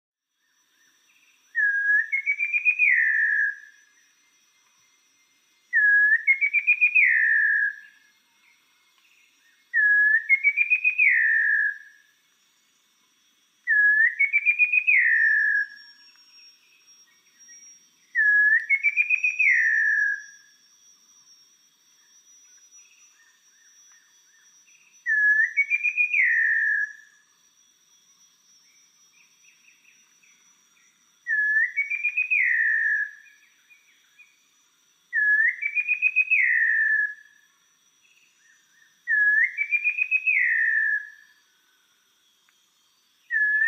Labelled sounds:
Large Wren-Babbler (Turdinus macrodactylus)
- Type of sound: song
- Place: Jenut Muda trail. Taman Negara, Pahang, Malaysia
- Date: 2014-05-30 10:30